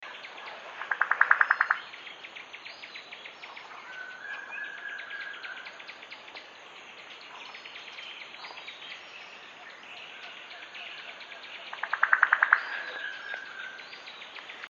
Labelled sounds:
Rufous Vanga (Schetba rufa)
- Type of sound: call
- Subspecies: occidentalis
- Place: Ampijoroa Station, Ankarafonsika NP, Mahajanga Prov., Madagascar
- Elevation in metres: 166
- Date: 2010-11-22 6:54